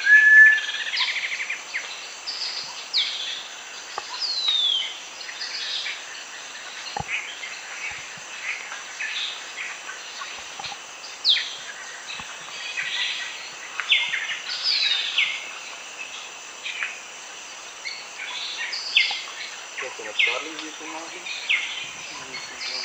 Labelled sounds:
Finsch's Rufous Thrush (Stizorhina finschi)
- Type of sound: song